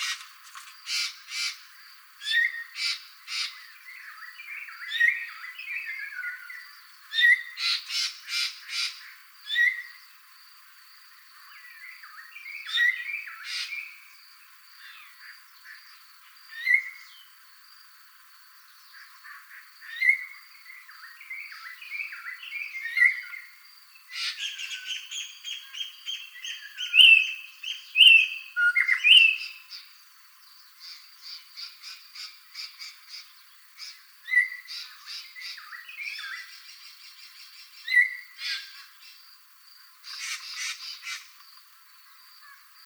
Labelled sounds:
Collared Palm Thrush (Cichladusa arquata)